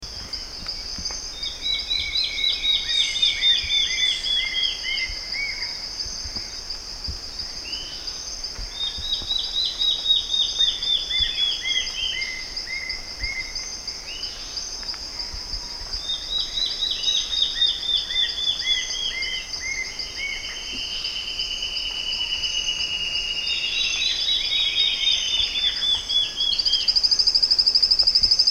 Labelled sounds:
Black-faced Antbird (Myrmoborus myotherinus)
- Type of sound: song
- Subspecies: ochrolaemus
- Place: Canaã dos Carajás, Canaã dos Carajás, Pará, Brazil
- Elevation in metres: 240
- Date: 2015-02-01 08:00